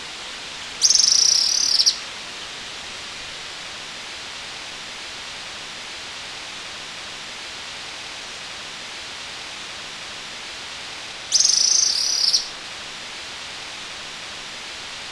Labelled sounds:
Ecuadorian Tyrannulet (Phylloscartes gualaquizae)
- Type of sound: song
- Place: La Guatemala, along the Rio Zuñag, Tungurahua, Ecuador
- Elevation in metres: 1300
- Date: 2011-01-03